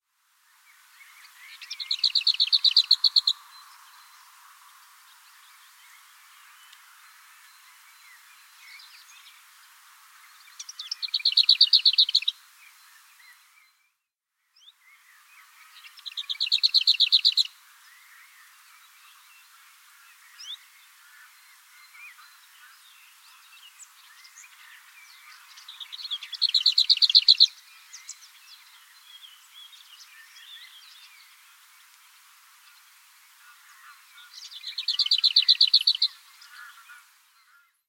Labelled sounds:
Lesser Whitethroat (Curruca curruca)
- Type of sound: song
- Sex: male
- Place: Arnhem, Arnhem, Gelderland, Netherlands
- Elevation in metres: 10
- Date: 2013-04-29 19:00
- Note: Bird singing around sunset. Recording modified slightly (high-pass filtering, noise removal)